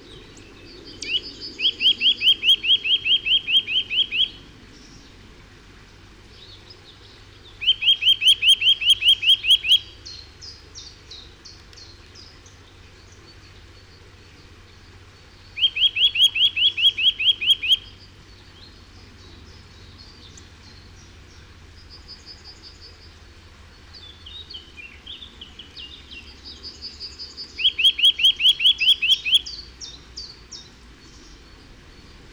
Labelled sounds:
Eurasian Nuthatch (Sitta europaea)
- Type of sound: call, song
- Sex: male
- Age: adult
- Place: Baden-Württemberg (near Aichtal), Stuttgart, Baden-Württemberg, Germany
- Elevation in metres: 360
- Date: 2023-04-05 10:30